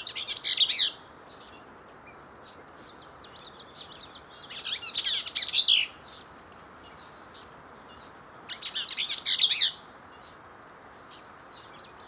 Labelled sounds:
Bell's Vireo (Vireo bellii)
- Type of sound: song